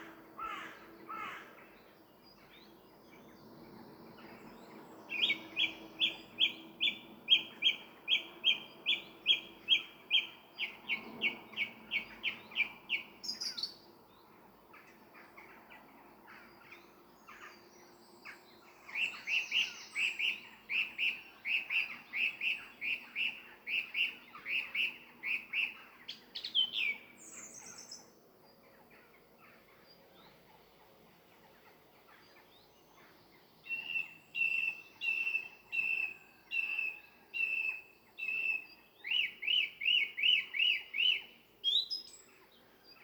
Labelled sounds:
Song Thrush (Turdus philomelos)
- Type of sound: song